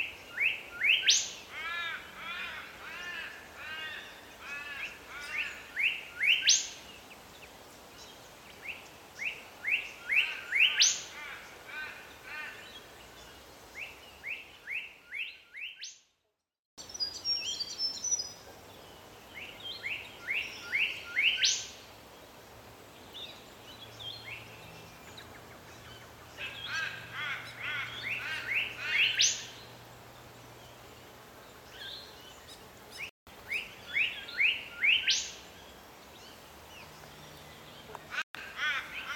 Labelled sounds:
Western Whistler (Pachycephala fuliginosa)
- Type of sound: song